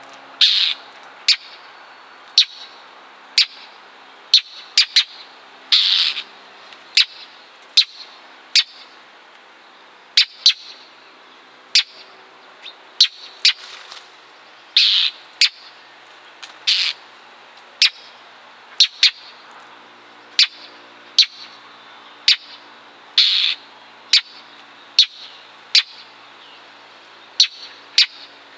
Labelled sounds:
Northern Mockingbird (Mimus polyglottos)
- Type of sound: call